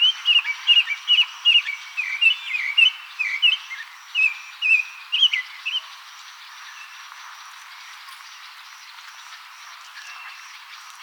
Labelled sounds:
African Thrush (Turdus pelios)
- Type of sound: song
- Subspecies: centralis
- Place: Makerere University, Kampala, Central Region, Uganda
- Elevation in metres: 1200
- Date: 2013-02-26 06:40